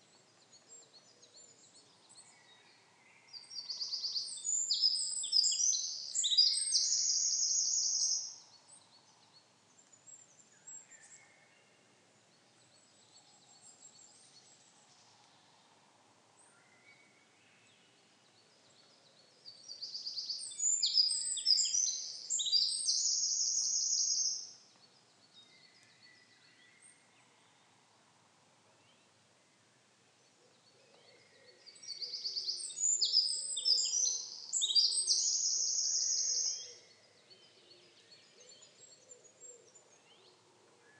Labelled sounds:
Eurasian Wren (Troglodytes troglodytes)
- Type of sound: song